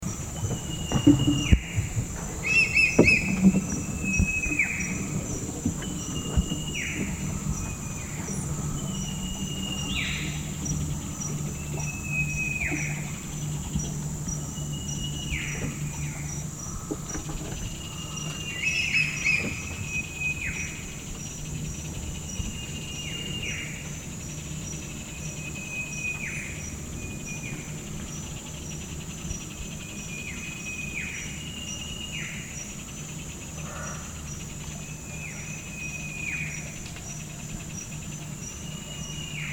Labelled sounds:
Crested Serpent Eagle (Spilornis cheela)
- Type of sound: call
- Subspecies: pallidus
- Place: Kinabatangan District (near Kinabatangan), Bahagian Sandakan, Sabah, Malaysia
- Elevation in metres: 10
- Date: 2022-05-27 06:00